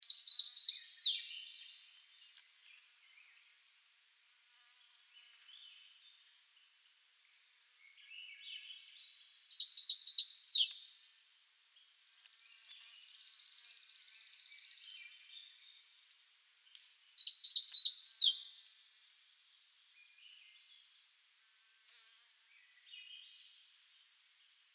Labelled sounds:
Magnolia Warbler (Setophaga magnolia)
- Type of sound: song
- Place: Beaver Lake Recreation Site, Liard Highway Km 10, British Columbia, Canada
- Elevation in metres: 550
- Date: 2014-06-15 06:48
- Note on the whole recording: Individual No 1, 4th recording of it; several intervals shortened